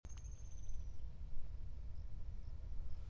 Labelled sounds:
White-wedged Piculet (Picumnus albosquamatus)
- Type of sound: song
- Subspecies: albosquamatus
- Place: Lomas de Arena, Santa Cruz, Bolivia
- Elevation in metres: 420
- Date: 2016-09-05 10:00